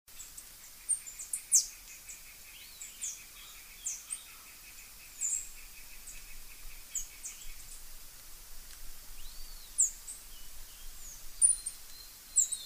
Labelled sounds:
Brassy-breasted Tanager (Tangara desmaresti)
- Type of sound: song
- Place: Ribeirão Quati, Parque Nacional da Serra do Itajaí, Indaial, Santa Catarina, Brazil
- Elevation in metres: 600
- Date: 2009-08-18